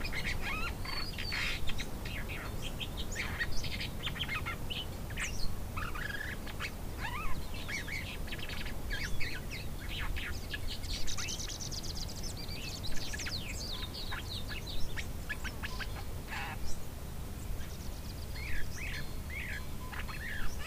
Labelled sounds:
White-banded Mockingbird (Mimus triurus)
- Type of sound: song